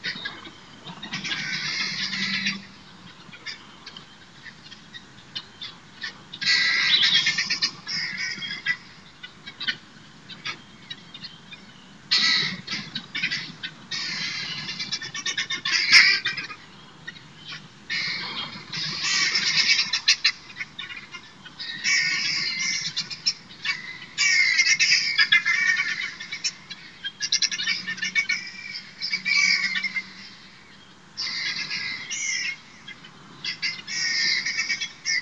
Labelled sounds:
Helmeted Guineafowl (Numida meleagris)
- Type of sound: call
- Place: Jeffrey's Bay, South Africa
- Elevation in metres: 200
- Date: 2017-04-04 05:45